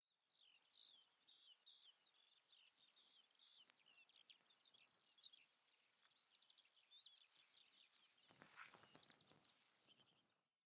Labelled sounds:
Ortolan Bunting (Emberiza hortulana)
- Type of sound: call
- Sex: male
- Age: adult
- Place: Pensalvos e Parada de Monteiros (near Vila Pouca de Aguiar), Vila Pouca de Aguiar, Vila Real, Portugal
- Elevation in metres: 1100
- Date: 2021-05-19 09:00